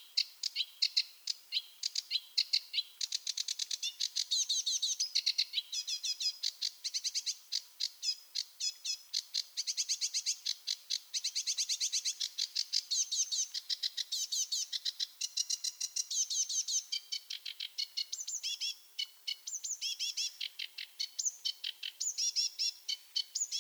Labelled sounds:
Sedge Warbler (Acrocephalus schoenobaenus)
- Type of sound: song